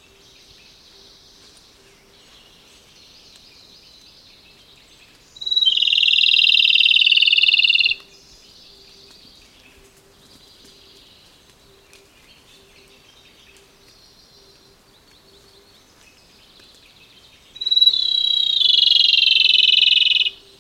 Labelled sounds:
Rufous-tailed Robin (Larvivora sibilans)
- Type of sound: song